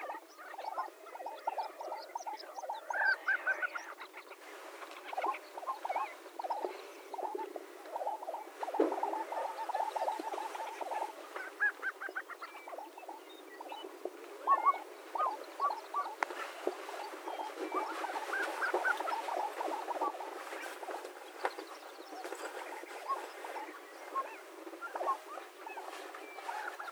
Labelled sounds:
Lesser Prairie Chicken (Tympanuchus pallidicinctus)